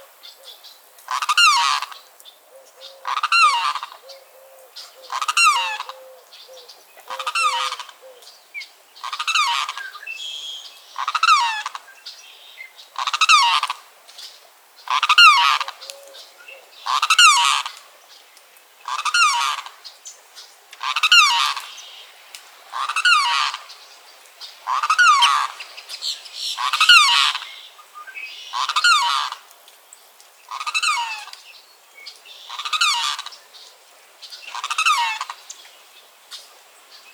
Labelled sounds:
Limpkin (Aramus guarauna)
- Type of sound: call
- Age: adult
- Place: Fort Drum Marsh, Indian River County, Florida, United States
- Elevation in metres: 20
- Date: 2022-03-05 16:38